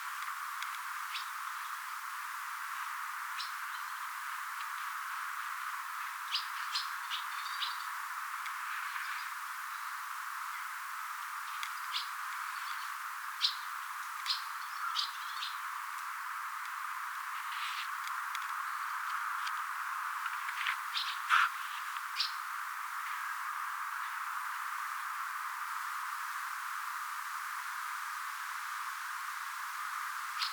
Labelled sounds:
Barn Swallow (Hirundo rustica)
- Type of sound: call
- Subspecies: tytleri
- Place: Rechka Mishiha village at Baikal Ringing Station, Tankhoy, Irkutsk, Russian Federation
- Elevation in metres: 461
- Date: 2018-05-27 10:46
- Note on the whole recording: Volume increase and high pass using Audacity. Inspecting possible nesting site under roof of house